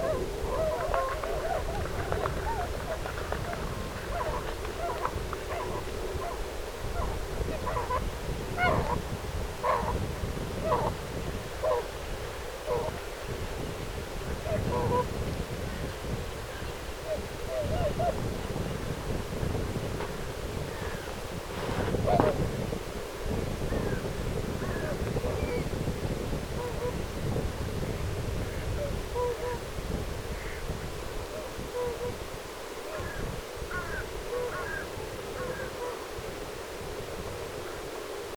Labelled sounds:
Tundra Swan (Cygnus columbianus)